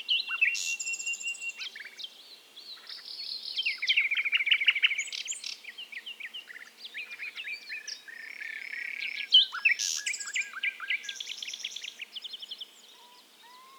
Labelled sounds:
Common Nightingale (Luscinia megarhynchos)
- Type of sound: song